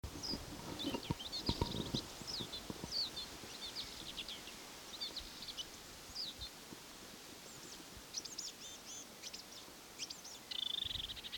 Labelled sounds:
Red-backed Shrike (Lanius collurio)
- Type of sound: song
- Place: Strängnäs Municipality, Södermanlands län, Sweden
- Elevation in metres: 20
- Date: 2020-05-28 15:27